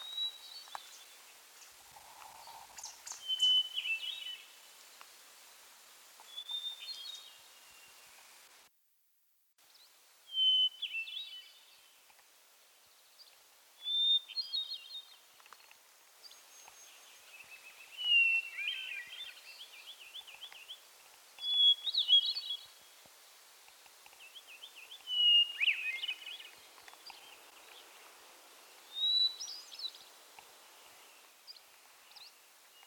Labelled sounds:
Hermit Thrush (Catharus guttatus)